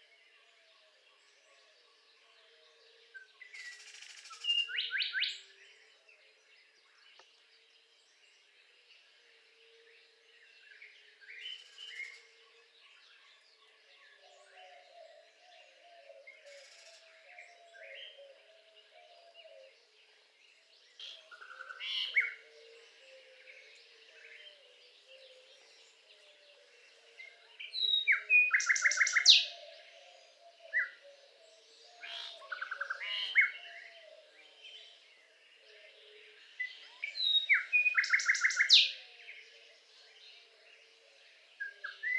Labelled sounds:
Sinaloa Wren (Thryophilus sinaloa)
- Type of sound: song